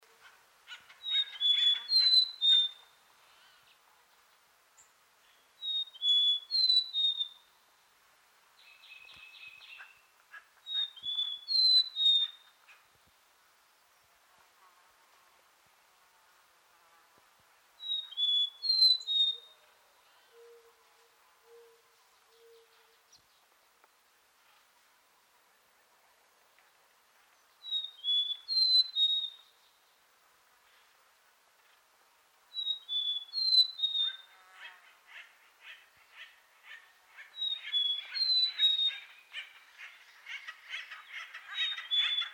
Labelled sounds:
Mountain Chickadee (Poecile gambeli)
- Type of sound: call, song
- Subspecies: baileyae
- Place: Middle Peak, San Diego, California, United States
- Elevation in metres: 1500
- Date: 1998-05-19
- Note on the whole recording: a couple of types of call and one distant song